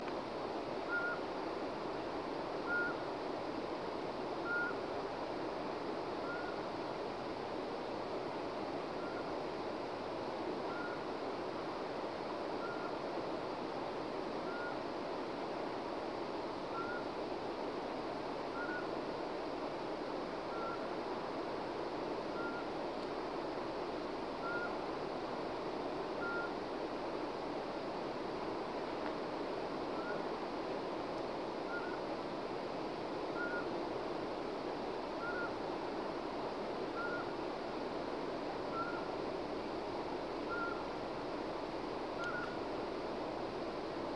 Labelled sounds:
Eurasian Pygmy Owl (Glaucidium passerinum)
- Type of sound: song
- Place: Straumsbukta SNI, Norway
- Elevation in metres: 25
- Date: 2012-02-25 05:30
- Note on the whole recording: Telinga stereo, Zoom H4n